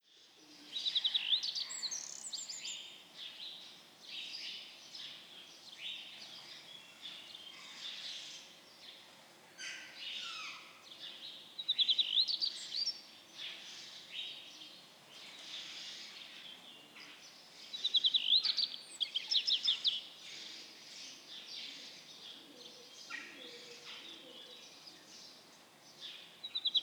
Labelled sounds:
Common Redstart (Phoenicurus phoenicurus)
- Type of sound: call, mimicry/imitation, song
- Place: Cordes-sur-Ciel, Tarn, Occitanie, France
- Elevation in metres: 280
- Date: 2020-05-17 06:55
- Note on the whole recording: Imitations: Eurasian Wren, Great Tit, European Greenfinch, , Black Redstart, Blue Tit, Eurasian Nuthatch, European Goldfinch, Bonelli's Warbler, Common Chaffinch, Eurasian, Blackcap, Eurasian Golden Oriole, European Stonechat, European Crested Tit, Barn Swallow, White Wagtail, European Serin, Cirl Bunting, Woodlark, Yellow Wagtail, Long-tailed Tit, Short-toed Treecreeper and Common Starling. High-pass filtered (1000Hz, 6dB)